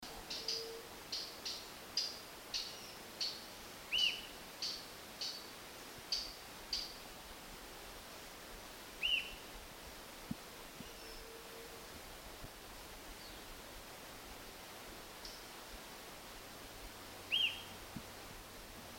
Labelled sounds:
Nutting's Flycatcher (Myiarchus nuttingi)
- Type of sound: song
- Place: El Congo, Chinandega, Nicaragua
- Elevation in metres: 60
- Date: 2015-10-07 11:00